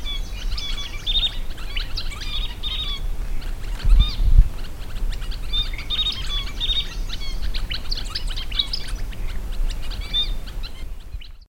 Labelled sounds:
Chestnut-breasted Chlorophonia (Chlorophonia pyrrhophrys)
- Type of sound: song?